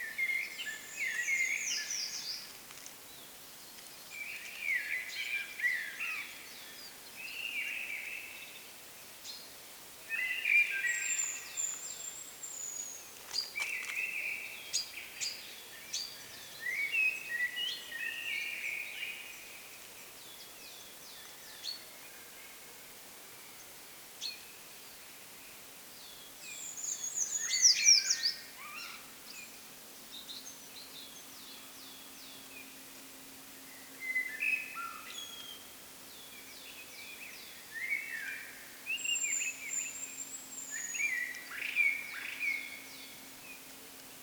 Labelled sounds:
Hazel Grouse (Tetrastes bonasia)
- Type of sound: song